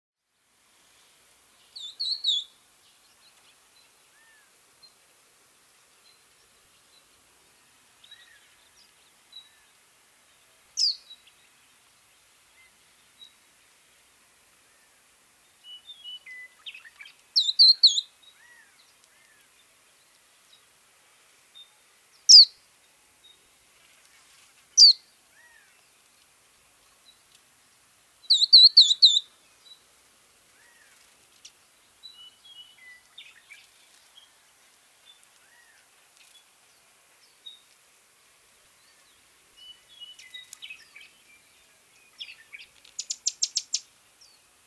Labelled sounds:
Verdin (Auriparus flaviceps)
- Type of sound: call, song
- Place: Salton Sea NWR headquarters, California, United States
- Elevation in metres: -70
- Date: 2020-05-15 10:53
- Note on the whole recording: two birds making different vocalizations